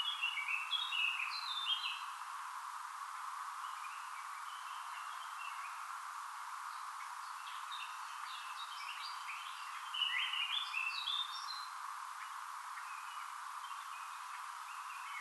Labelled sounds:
Eurasian Blackcap (Sylvia atricapilla)
- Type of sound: song